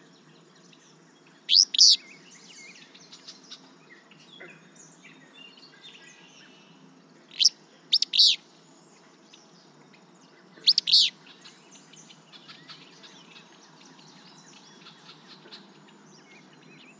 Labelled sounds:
Willow Flycatcher (Empidonax traillii)
- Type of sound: song